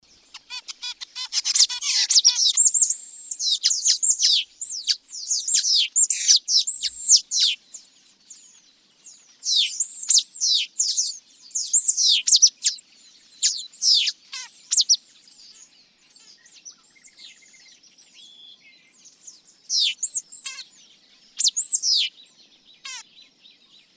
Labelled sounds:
Southern Brown-throated Weaver (Ploceus xanthopterus)
- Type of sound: song
- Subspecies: marleyi
- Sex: male
- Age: adult
- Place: Eastern Shores, St Lucia Wetland Park, KwaZulu-Natal, South Africa
- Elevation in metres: 100
- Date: 2021-01-08 06:30